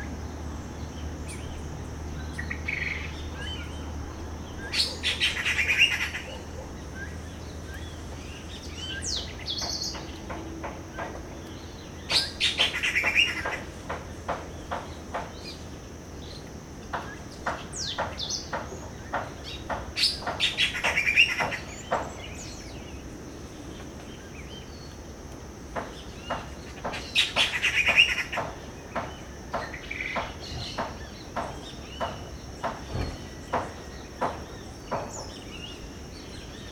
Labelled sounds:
Black-headed Saltator (Saltator atriceps)